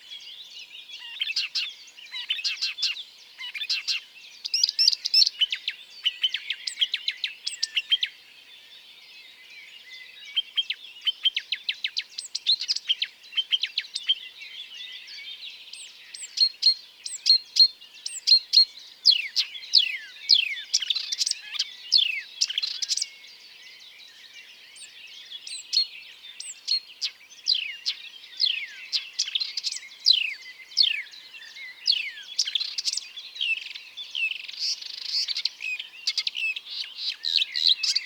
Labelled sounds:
Marsh Warbler (Acrocephalus palustris)